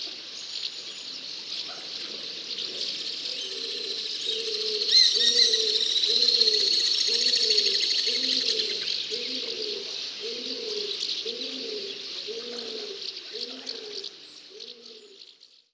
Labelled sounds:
Alpine Swift (Tachymarptis melba)
- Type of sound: begging call, call, flight call
- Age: adult, nestling
- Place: Monfragüe (near Torrejón el Rubio), Cáceres, Extremadura, Spain
- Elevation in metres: 260
- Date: 2023-06-06 07:00